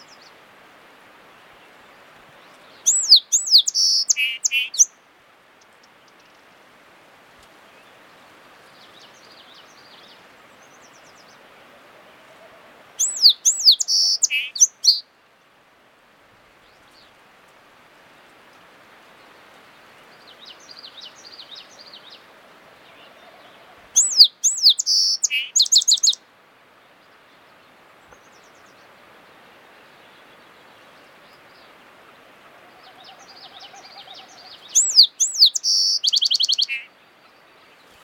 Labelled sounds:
Song Sparrow (Melospiza melodia)
- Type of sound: song